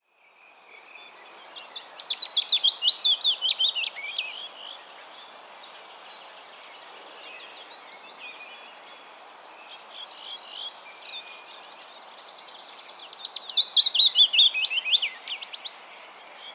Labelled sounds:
Willow Warbler (Phylloscopus trochilus)
- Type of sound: song
- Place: Östersundom, Helsinki, Uusimaa, Finland
- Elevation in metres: 0
- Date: 2021-05-14 07:30
- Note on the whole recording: Classical singing in Willow trees